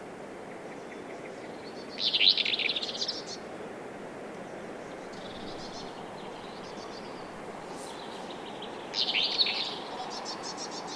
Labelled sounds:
Eastern Black-eared Wheatear (Oenanthe melanoleuca)
- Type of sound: song
- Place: Omalos, Crete, Greece
- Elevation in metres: 1100
- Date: 2016-04-25 13:00
- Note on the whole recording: Seemingly almost black-and-white, so should be Oenanthe hispanica melanoleuca. Black-throated individual. Sat in tree top singing